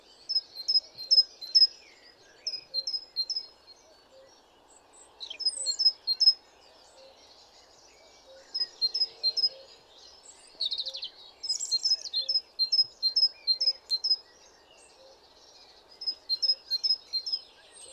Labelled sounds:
Great Tit (Parus major)
- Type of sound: song
- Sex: male
- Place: Etang du rupt near La Chapelle-sur-Erdre, Loire-Atlantique, Pays de la Loire, France
- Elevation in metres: 20
- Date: 2022-05-04 08:51